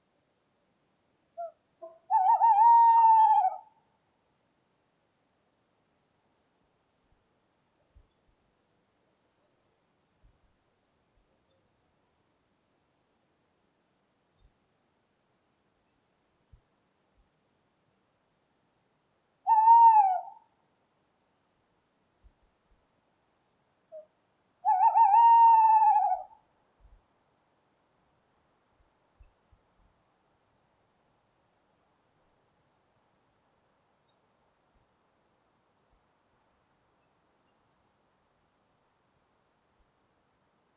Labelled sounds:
Tawny Owl (Strix aluco)